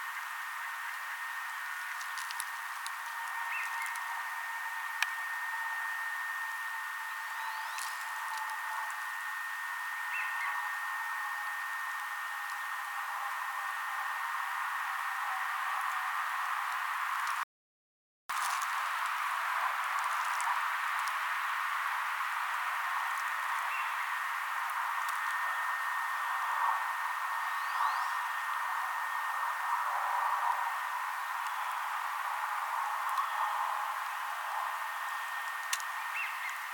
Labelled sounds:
American Wigeon (Mareca americana)
- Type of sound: call